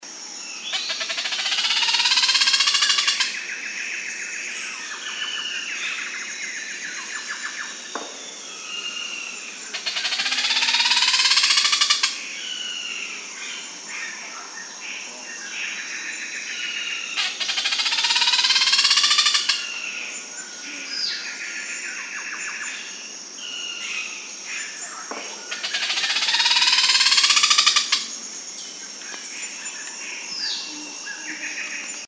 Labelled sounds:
Peruvian Recurvebill (Syndactyla ucayalae)
- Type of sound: song
- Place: Serra dos Carajás, PA, Brazil
- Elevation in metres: 250
- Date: 2006-01-21 11:10